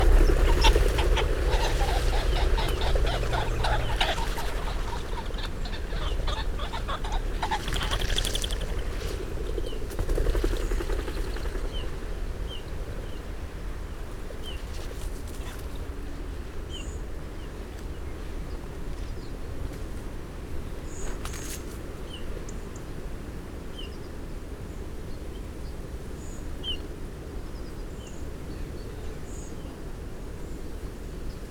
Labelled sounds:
Common Pheasant (Phasianus colchicus)
- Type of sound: call, flight call, wing beats
- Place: Ryedale District (near Helperthorpe), North Yorkshire, England, United Kingdom
- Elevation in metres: 80
- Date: 2017-11-01 07:04